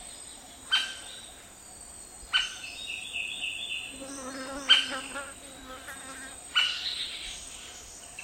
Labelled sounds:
Laced Woodpecker (Picus vittatus)
- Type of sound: call
- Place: Kuala Selangor, Selangor, Malaysia
- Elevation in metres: 20
- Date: 2014-07-23 10:00